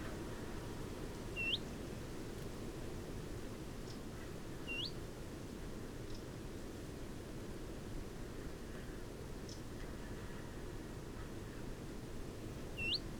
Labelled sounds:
Willow Warbler (Phylloscopus trochilus)
- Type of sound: call